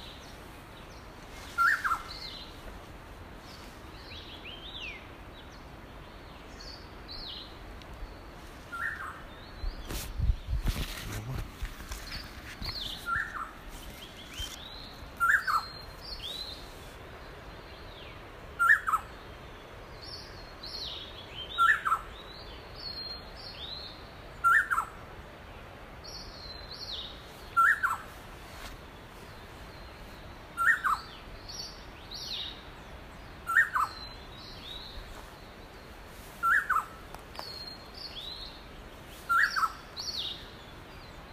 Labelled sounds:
Black-necklaced Scimitar Babbler (Erythrogenys erythrocnemis)
- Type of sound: song